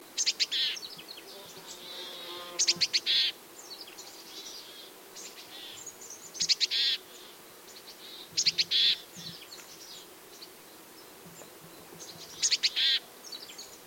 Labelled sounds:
Mountain Chickadee (Poecile gambeli)
- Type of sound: call
- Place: Sunset Ridge Trail, Angeles National Forest, Los Angeles County, California, United States
- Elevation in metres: 1400
- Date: 2014-09-14 09:10
- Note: Natural vocalizations by mountain chickadees. North-facing slope in an area with canyon live oak, bigcone Douglas-fir, California bay, and chaparral. The closest bird was within about five meters. Equipment: Olympus LS-10 with a Sennheiser ME62 microphone and a Telinga 22 inch dish. Modifications to the file: cropped